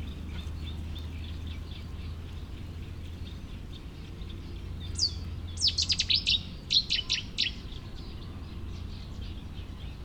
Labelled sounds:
Cetti's Warbler (Cettia cetti)
- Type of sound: song